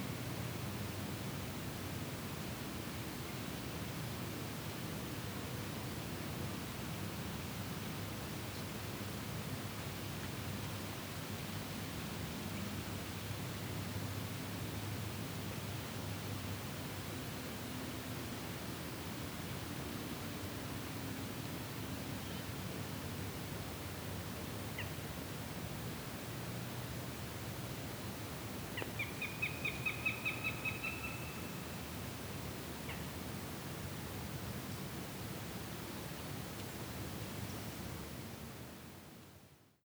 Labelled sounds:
Northern Goshawk (Accipiter gentilis)
- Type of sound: call